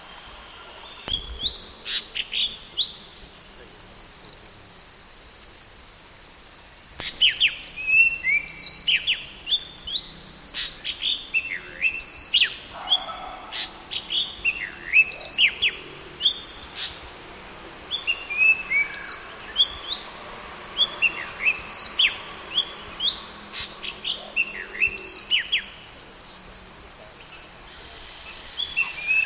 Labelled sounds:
Ashy Drongo (Dicrurus leucophaeus)
- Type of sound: song
- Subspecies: leucophaeus
- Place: Sabang, Palawan, Philippines
- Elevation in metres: 110
- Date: 2015-01-30 09:00